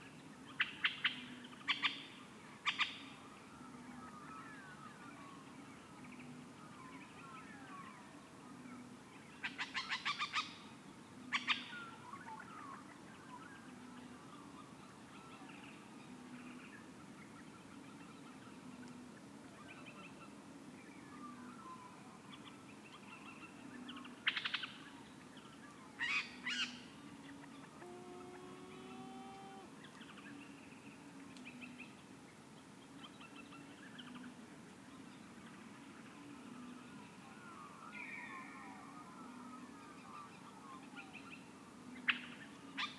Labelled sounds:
Purple-gaped Honeyeater (Lichenostomus cratitius)
- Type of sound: call, subsong
- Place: Ferries McDonald Conservation Park, Monarto South, South Australia, Australia
- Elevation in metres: 70
- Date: 2022-03-27 06:00
- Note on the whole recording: This is an unedited brief passage from an unattended overnight-to-morning recording. Technical note: Some equalisation has been used to reduce very low frequency background anthropogenic noise, with slight gain to the frequency spectrum of bird vocalisations